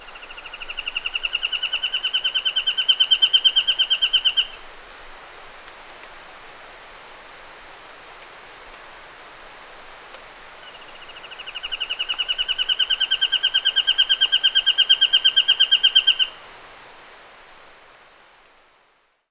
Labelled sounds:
Narino Tapaculo (Scytalopus vicinior)
- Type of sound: song
- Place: Las Tangaras, Colombia
- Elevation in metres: 1800